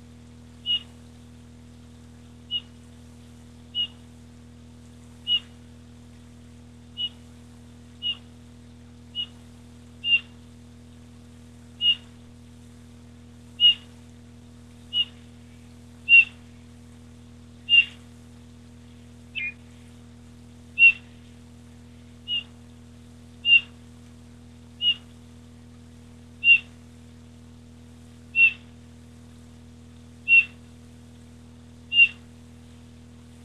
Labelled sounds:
Eurasian Bullfinch (Pyrrhula pyrrhula)
- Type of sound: call